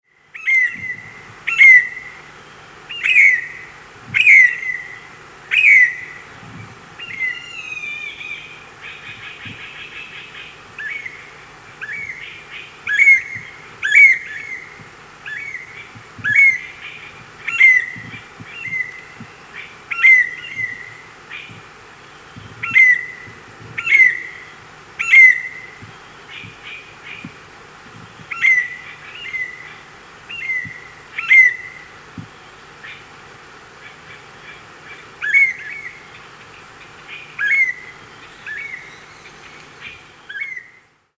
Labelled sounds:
Subtropical Cacique (Cacicus uropygialis)
- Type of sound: alarm call
- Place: Napo: pass of Cord. de los Guacamayos, Ecuador
- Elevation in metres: 2300
- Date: 1995-11-25 09:30